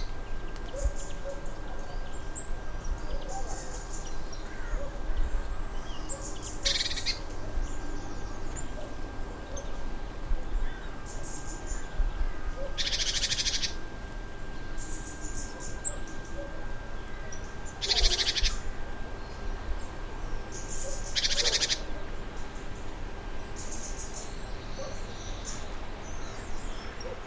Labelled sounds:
Great Tit (Parus major)
- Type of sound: call